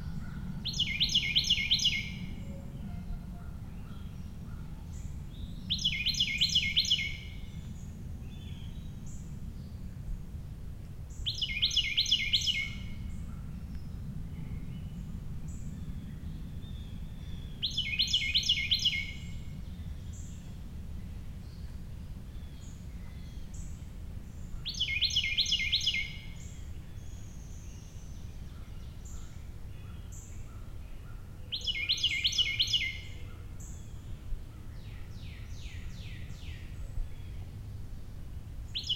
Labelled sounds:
Carolina Wren (Thryothorus ludovicianus)